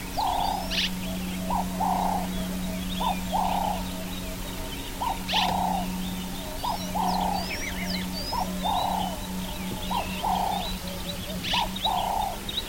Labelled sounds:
Greater Striped Swallow (Cecropis cucullata)
- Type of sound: call
- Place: Graaff-Reinet, Western District, Eastern Cape, South Africa
- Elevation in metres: 900
- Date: 2014-10-14 08:00